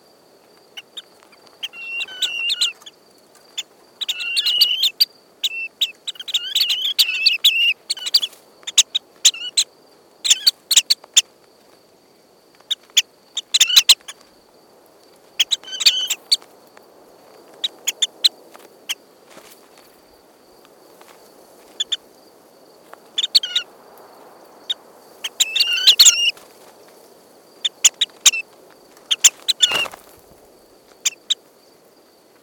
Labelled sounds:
Fulvous Babbler (Argya fulva)
- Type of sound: call
- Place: Oued Jenna, Western Sahara, Morocco
- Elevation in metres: 280
- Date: 2016-03-05 11:00